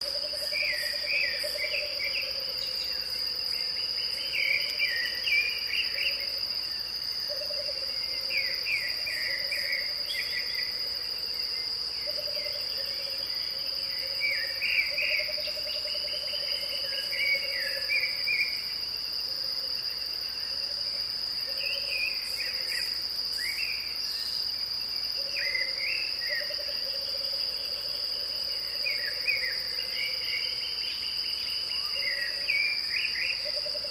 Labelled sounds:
Pale-breasted Thrush (Turdus leucomelas)
- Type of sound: song
- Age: adult
- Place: PN Iguacu, Parana state, Brazil
- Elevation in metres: 220
- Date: 2023-11-21 5:19
- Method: in the hand